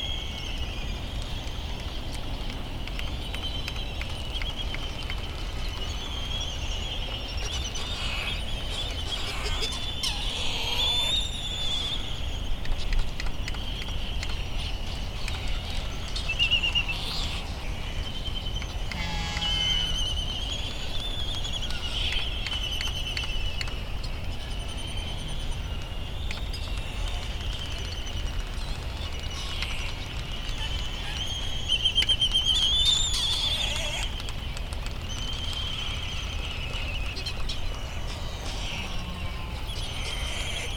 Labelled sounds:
Laysan Albatross (Phoebastria immutabilis)